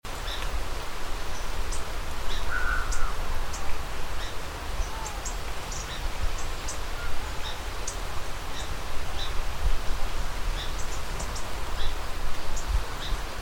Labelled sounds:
American Bushtit (Psaltriparus minimus)
- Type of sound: call
- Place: Rocky Point Bird Observatory, Metchosin, Vancouver Island, BC, Canada
- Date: 2012-08-06 11:09